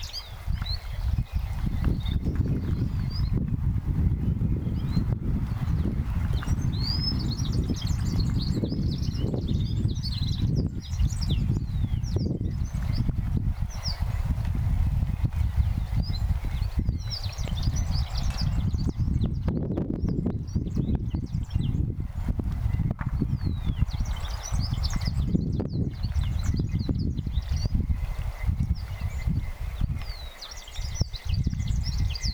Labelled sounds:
Cape Canary (Serinus canicollis)
- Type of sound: call